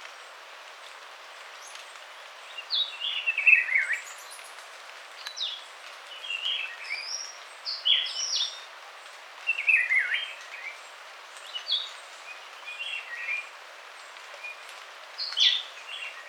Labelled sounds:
Rufous-browed Peppershrike (Cyclarhis gujanensis)
- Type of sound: song